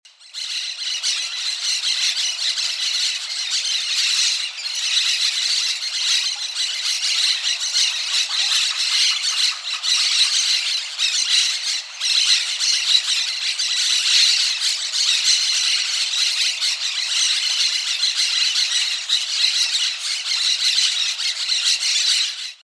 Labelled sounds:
Orange-chinned Parakeet (Brotogeris jugularis)
- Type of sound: call
- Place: Gamboa, Colon province, Panama
- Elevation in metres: 80